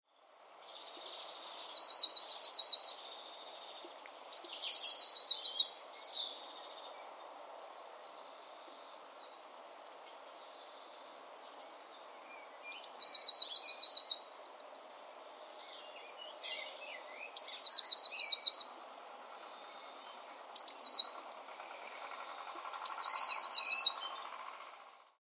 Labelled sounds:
Eurasian Blue Tit (Cyanistes caeruleus)
- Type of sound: song
- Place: Beira do Umia, Pontearnelas, Galicia, Spain
- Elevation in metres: 10
- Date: 2022-04-02 18:00